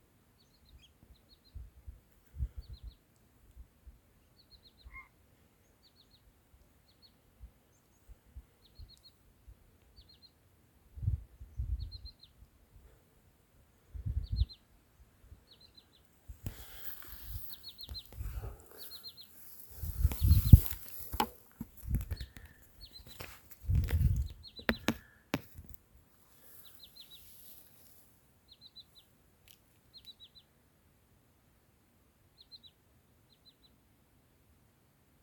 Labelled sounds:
Wood Sandpiper (Tringa glareola)
- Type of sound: flight call
- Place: Carne, Wexford, County Wexford, Ireland
- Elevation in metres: 0
- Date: 2022-08-26 19:00